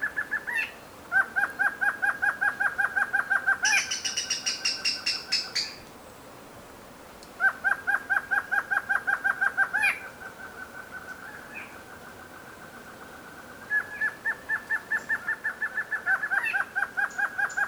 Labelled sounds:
Black-crowned Antshrike (Thamnophilus atrinucha)